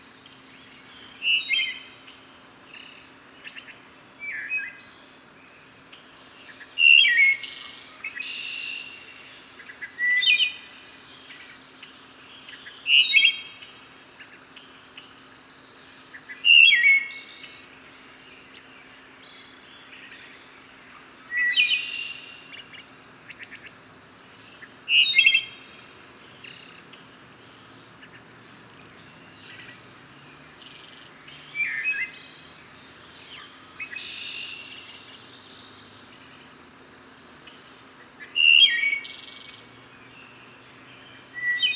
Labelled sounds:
Wood Thrush (Hylocichla mustelina)
- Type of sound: call, song
- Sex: male
- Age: adult
- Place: Cow Path Lane, Hollis, Hillsborough County, New Hampshire, United States
- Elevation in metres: 90
- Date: 2021-05-03 05:45